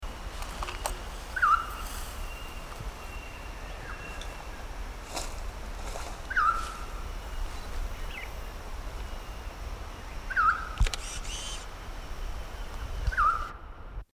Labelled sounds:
New Guinea Friarbird (Philemon novaeguineae)
- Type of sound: call
- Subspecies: jobiensis
- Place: Boana, Morobe Province, Papua New Guinea
- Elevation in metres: 890
- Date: 1996-08-17
- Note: Single-noted call. Reference: NG6-7: 11:20-11:35